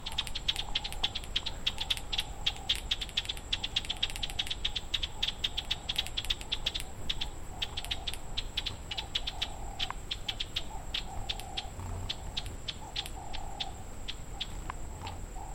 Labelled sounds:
Chinspot Batis (Batis molitor)
- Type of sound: call
- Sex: female, male
- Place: Manyoni, Singida, Tanzania
- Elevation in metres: 1400
- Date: 2014-07-28 17:45
- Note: A pair record minutes before going to roost. Responding with excitement to the playback of their own call